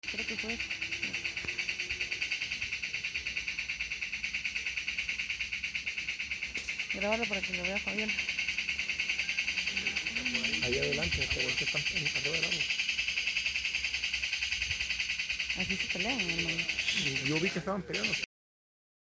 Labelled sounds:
Ringed Kingfisher (Megaceryle torquata)
- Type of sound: alarm call
- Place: Nanchital, Nanchital, Veracruz, Mexico
- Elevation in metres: 10
- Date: 2019-06-28 15:00